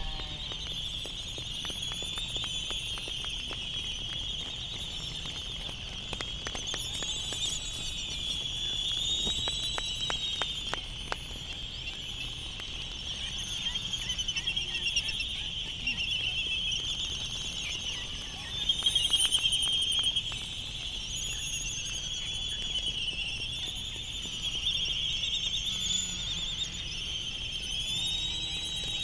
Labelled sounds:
Laysan Albatross (Phoebastria immutabilis)